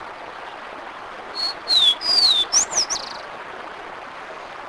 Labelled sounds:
Rufous-collared Sparrow (Zonotrichia capensis)
- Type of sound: song
- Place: La Mucuy, Sierra Nevada NP, Merida, Venezuela
- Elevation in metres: 2000